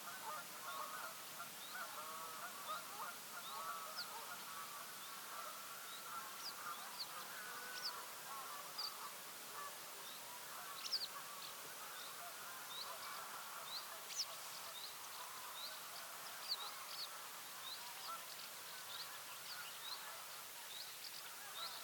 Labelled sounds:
Western Yellow Wagtail (Motacilla flava)
- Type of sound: flight call
- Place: Kalmthout, Antwerpen, Vlaanderen, Belgium
- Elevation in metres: 20
- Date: 2018-09-16 00:00